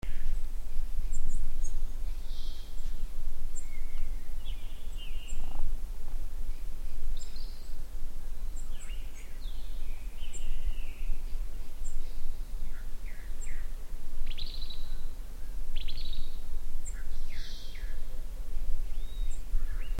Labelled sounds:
Buff-bridled Inca Finch (Incaspiza laeta)
- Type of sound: song
- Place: Peru Bombax forest above Balsas, Amazonas, Peru
- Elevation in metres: 1500
- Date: 2008-10-27 09:50